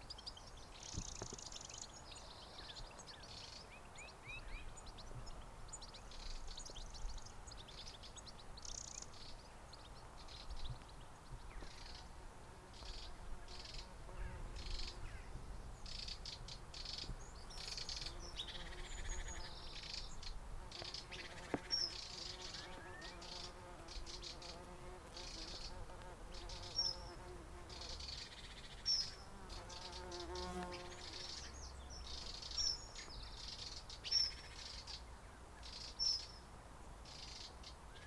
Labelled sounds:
Eurasian Wren (Troglodytes troglodytes)